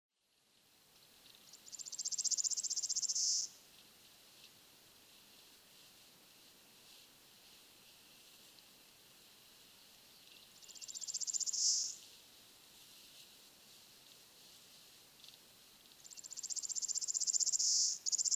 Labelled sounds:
River Warbler (Locustella fluviatilis)
- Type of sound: song
- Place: Uppsala, Arike Fyris, Sweden
- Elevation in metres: 50
- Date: 2012-06-04 18:05
- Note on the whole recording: Probably a 2cy bird, with funny rattles in the song